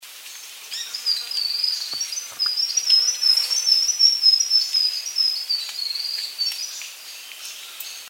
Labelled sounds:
Garnet Robin (Eugerygone rubra)
- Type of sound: song
- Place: Tari Valley, Southern Highlands Province, Papua New Guinea
- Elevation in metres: 2480
- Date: 2007-06-27 09:26